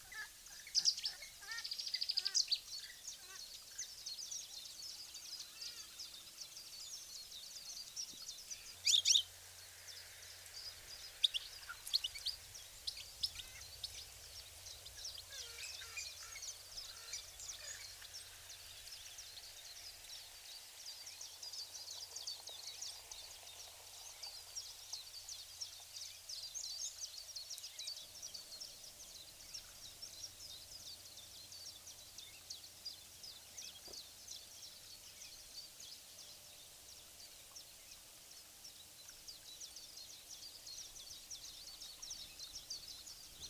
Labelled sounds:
Common Chiffchaff (Phylloscopus collybita)